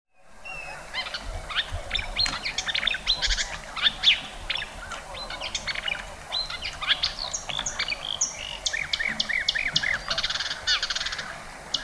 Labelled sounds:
Marsh Warbler (Acrocephalus palustris)
- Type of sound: song
- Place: Soukka, Espoo, Uusimaa, Finland
- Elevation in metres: 20
- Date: 2014-05-30 23:00
- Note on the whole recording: Bird singing slowly in reeds. Some rain and wind. Recorded with Sennheiser ME66/K6 mic & Olympus LS-11. Hum and noise reduction in Adobe Audition